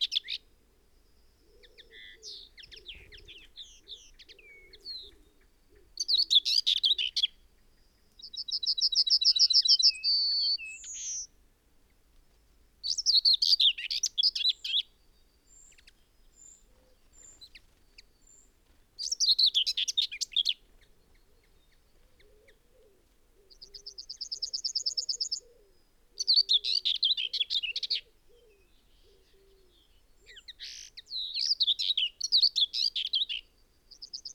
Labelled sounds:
Common Whitethroat (Curruca communis)
- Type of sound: song